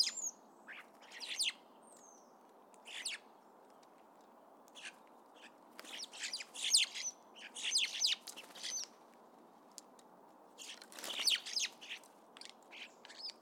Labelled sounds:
Common Starling (Sturnus vulgaris)
- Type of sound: call